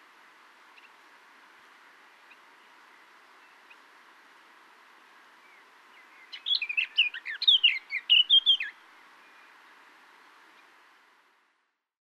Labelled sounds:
Eurasian Blackcap (Sylvia atricapilla)